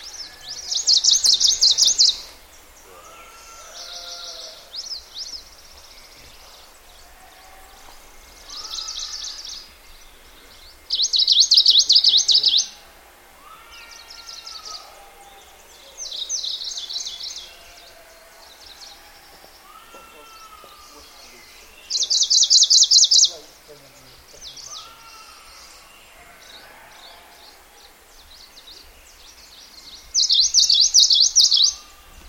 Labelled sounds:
Greenish Warbler (Phylloscopus trochiloides)
- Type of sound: song
- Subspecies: obscuratus
- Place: Beishan National Forest Park, Haidong, Qinghai, China
- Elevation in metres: 3200
- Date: 2014-07-01 08:00